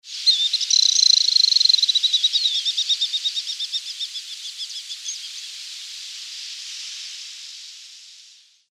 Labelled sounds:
Common Miner (Geositta cunicularia)
- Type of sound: song
- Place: Punta de Tralca, V Region, Valparaiso, Chile
- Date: 2003-10-15